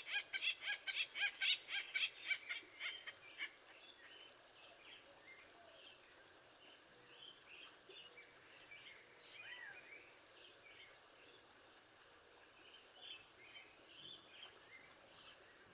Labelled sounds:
Acorn Woodpecker (Melanerpes formicivorus)